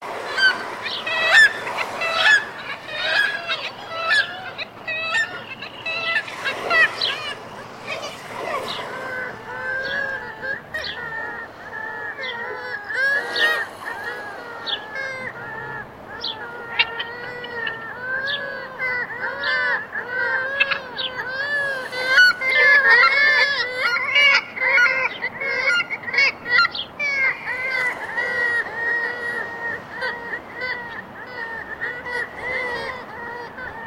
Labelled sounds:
Black-legged Kittiwake (Rissa tridactyla)
- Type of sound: song
- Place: Vardø, Finnmark, Norway
- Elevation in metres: 0
- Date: 2012-06-05 07:00